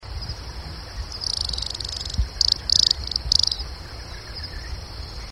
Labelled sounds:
Sickle-winged Nightjar (Eleothreptus anomalus)
- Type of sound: song
- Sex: male
- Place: Córrego Batalha, Paracatu, Minas Gerais, Brazil
- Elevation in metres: 950
- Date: 2006-09-28 18:50